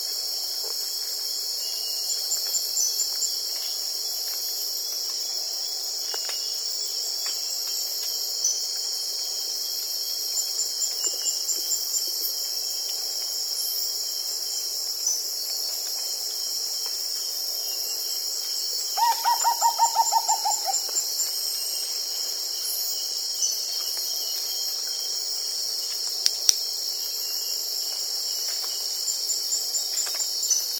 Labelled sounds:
Rufous Potoo (Nyctibius bracteatus)
- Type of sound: song